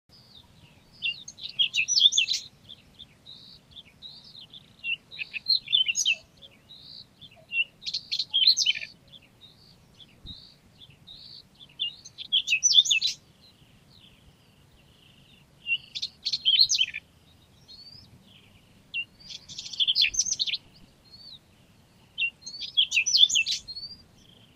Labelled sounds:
Whinchat (Saxicola rubetra)
- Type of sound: song
- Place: Dahme-Spreewald (near Heidesee), Brandenburg, Germany
- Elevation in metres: 40
- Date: 2016-05-22 09:10